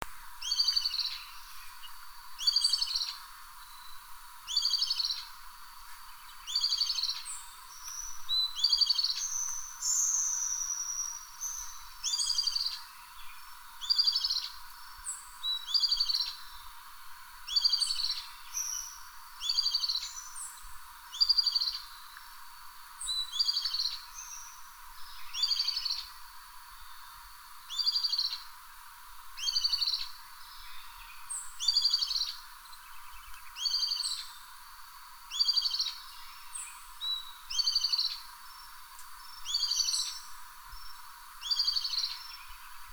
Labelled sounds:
Southern Beardless Tyrannulet (Camptostoma obsoletum)
- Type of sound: song
- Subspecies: cinerascens
- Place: Porto Seguro, Bahia, Brazil
- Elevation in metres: 80
- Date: 2014-08-21 07:00
- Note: FCF01266 - Fonoteca Casa da Floresta